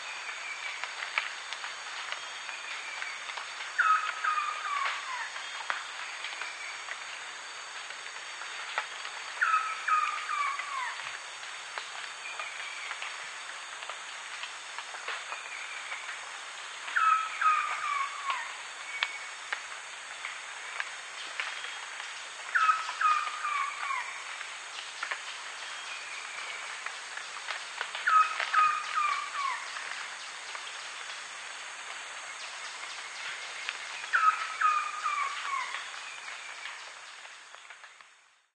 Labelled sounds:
Cinnamon-rumped Trogon (Harpactes orrhophaeus)
- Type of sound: song